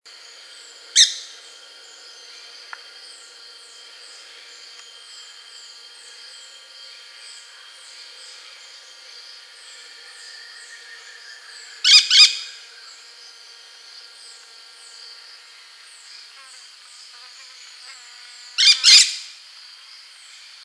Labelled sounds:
Santarem Parakeet (Pyrrhura amazonum)
- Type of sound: call
- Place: Floresta Amazonica Hotel, Alta Floresta, MT, Brazil
- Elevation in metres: 280
- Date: 2000-09-17 07:30
- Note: terra firme forest fragment- natural calls by two birds, perched 8-9m up in top of tree